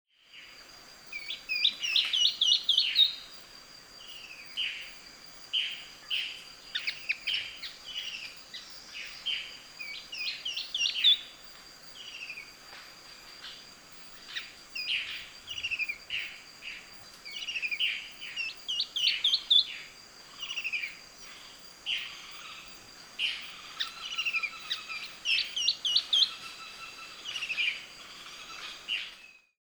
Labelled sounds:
Long-winged Antwren (Myrmotherula longipennis)
- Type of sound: song
- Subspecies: paraensis
- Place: Cristalino Jungle Lodge, MT, Brazil
- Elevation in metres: 200
- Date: 2011-08-22 9:30
- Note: Natural vocalization. In large understory flock